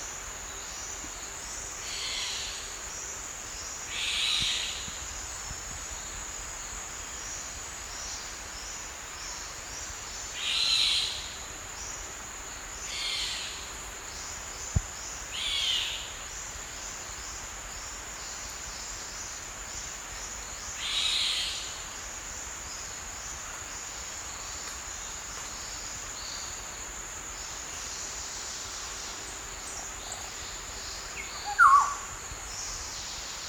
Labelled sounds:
Sao Tome Paradise Flycatcher (Terpsiphone atrochalybeia)
- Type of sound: call